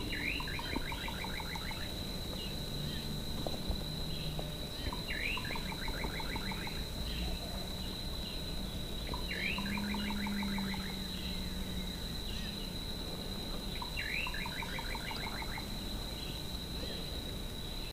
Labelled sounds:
Little Nightjar (Setopagis parvula)
- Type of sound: song